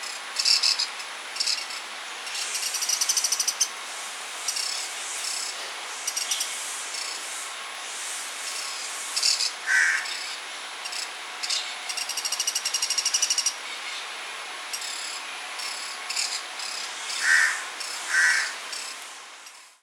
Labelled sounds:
Sunda Pygmy Woodpecker (Yungipicus moluccensis)